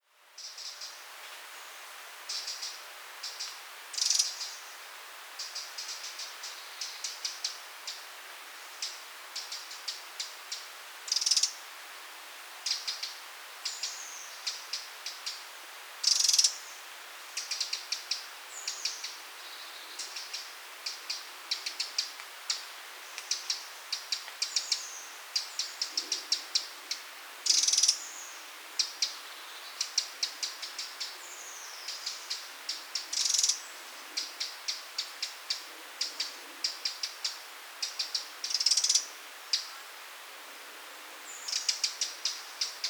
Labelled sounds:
Eurasian Wren (Troglodytes troglodytes)
- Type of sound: alarm call
- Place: Bielsko-Biała, Bielsko-Biała, śląskie, Poland
- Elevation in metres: 500
- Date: 2019-07-20 10:00
- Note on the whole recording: Mountain mixed forest, high pass filter 1000 Hz 12 dB, ZOOM H1